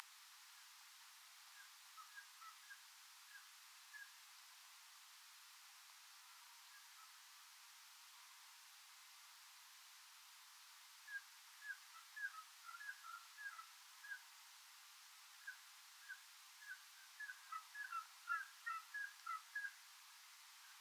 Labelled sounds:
Common Scoter (Melanitta nigra)
- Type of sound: nocturnal flight call
- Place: Tingsryd Municipality, Kronobergs län, Sweden
- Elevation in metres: 180
- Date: 2023-04-06 23:30